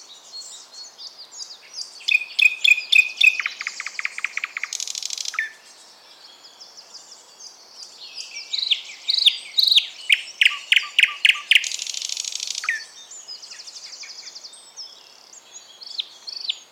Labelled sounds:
Thrush Nightingale (Luscinia luscinia)
- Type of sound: song